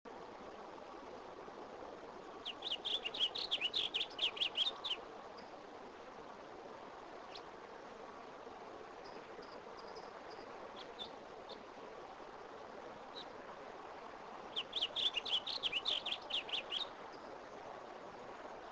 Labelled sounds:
Blue Grosbeak (Passerina caerulea)
- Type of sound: song
- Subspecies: salicaria
- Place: Cache Creek Settling Basin, Yolo County, CA, United States
- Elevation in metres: 10
- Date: 2011-07-01 7:00